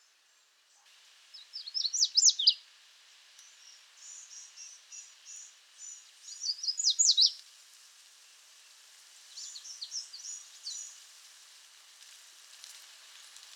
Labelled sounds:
American Yellow Warbler (Setophaga aestiva)
- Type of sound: song